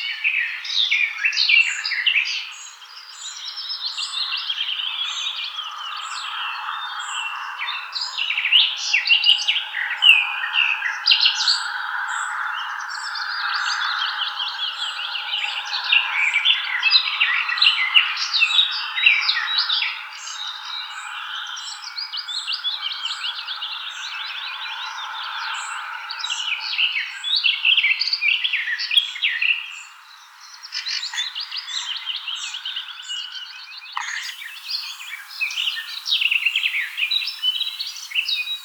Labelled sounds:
Garden Warbler (Sylvia borin)
- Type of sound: song